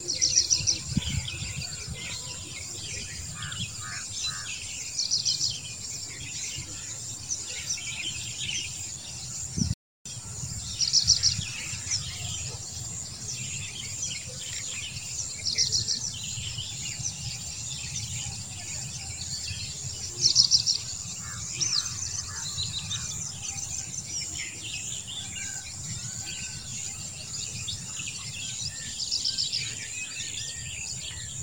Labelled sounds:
Paddyfield Pipit (Anthus rufulus)
- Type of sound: call, song
- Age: adult
- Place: Mambakkam, Kanchipuram, Tamil Nadu, India
- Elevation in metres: 20
- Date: 2021-03-28 07:30